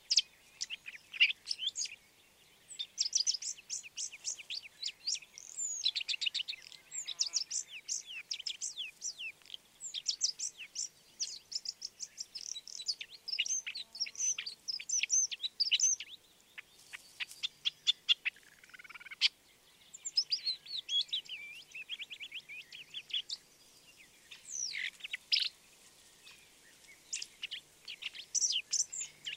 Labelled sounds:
Red-backed Shrike (Lanius collurio)